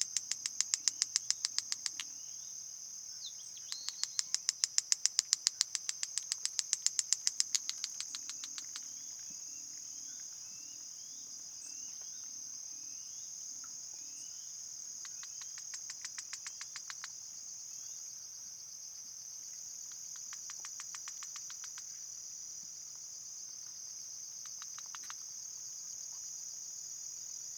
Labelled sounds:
Wren-like Rushbird (Phleocryptes melanops)
- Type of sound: song